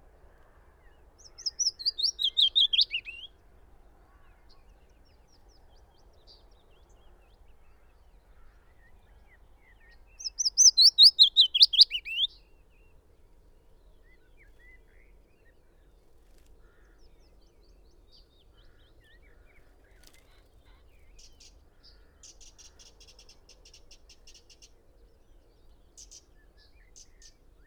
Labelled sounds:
Willow Warbler (Phylloscopus trochilus)
- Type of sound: song